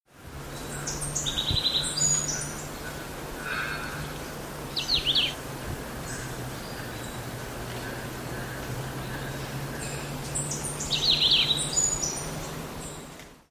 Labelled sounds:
Buff-cheeked Greenlet (Pachysylvia muscicapina)
- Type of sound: song
- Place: La Escalera, Bolívar, Venezuela
- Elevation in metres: 1400
- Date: 2015-02-07 00:00